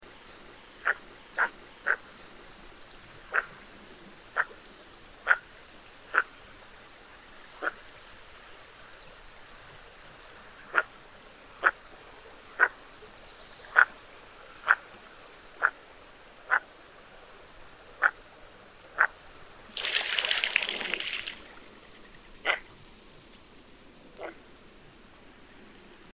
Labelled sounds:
Common Merganser (Mergus merganser)
- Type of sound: call
- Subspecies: americanus
- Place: Cramer Road, Lake Co., Minnesota, United States
- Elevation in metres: 420
- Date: 2012-06-06 12:45
- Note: calls from a female bird perched on a rock in a small river, first as we walked towards it, then upon taking flight at the end of the cut